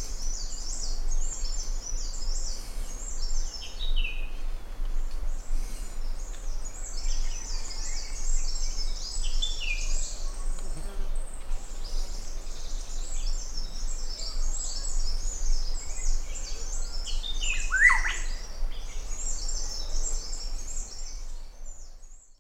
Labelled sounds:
Black-hooded Oriole (Oriolus xanthornus)
- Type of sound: call